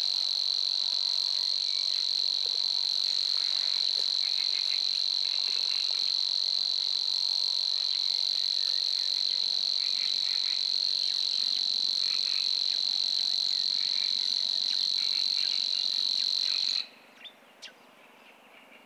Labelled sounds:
Savi's Warbler (Locustella luscinioides)
- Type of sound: song